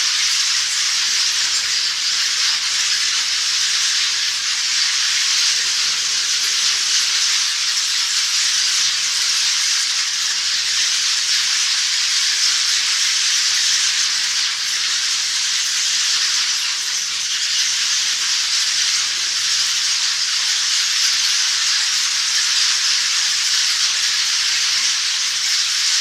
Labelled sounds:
Plume-toed Swiftlet (Collocalia affinis)